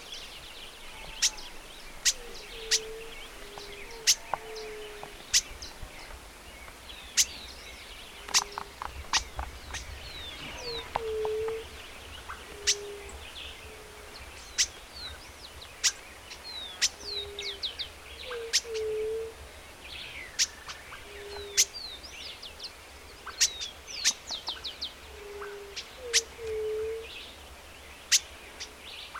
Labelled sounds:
Grey-throated Warbling Finch (Microspingus cabanisi)
- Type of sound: alarm call